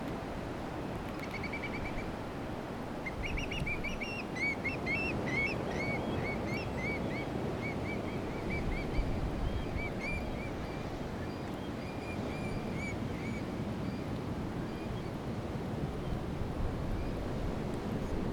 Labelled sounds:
Eurasian Whimbrel (Numenius phaeopus)
- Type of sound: alarm call, flight call
- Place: Lowanatom, Vanuatu
- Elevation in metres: 10
- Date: 2020-10-20 16:00